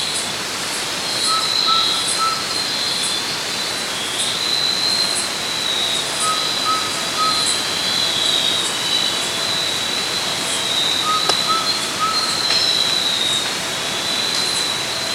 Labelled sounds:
Subtropical Pygmy Owl (Glaucidium parkeri)
- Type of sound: song